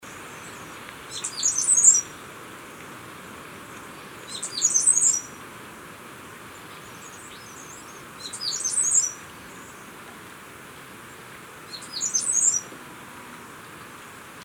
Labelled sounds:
Mountain Wren (Troglodytes solstitialis)
- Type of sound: song
- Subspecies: solstitialis
- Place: PM Ecuador Azuay: Arenales, right bank of Río Paute
- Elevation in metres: 2415
- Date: 1993-02-12